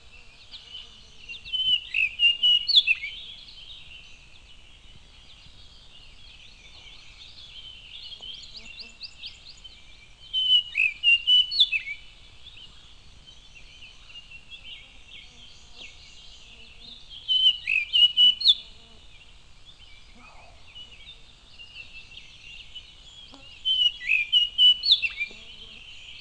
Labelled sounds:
Baltimore Oriole (Icterus galbula)
- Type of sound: song
- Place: Sequoyah NWR, OK, United States
- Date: 1998-04-10 07:00
- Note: ID certainty 100%. (Archiv. tape 72 side B track 6 seq. A)